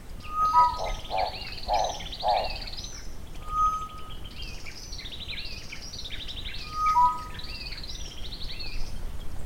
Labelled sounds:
Hunter's Cisticola (Cisticola hunteri)
- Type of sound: song
- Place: The Salient, Aberdares, Nyeri, Kenya
- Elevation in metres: 2100
- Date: 2017-10-22 12:30